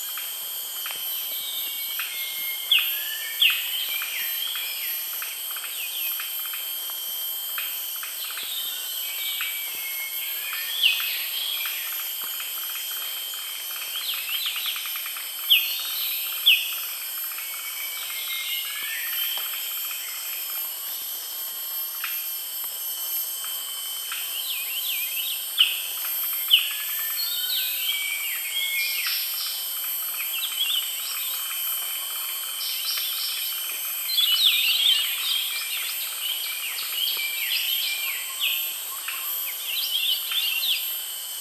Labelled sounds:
Puff-backed Bulbul (Euptilotus eutilotus)
- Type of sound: song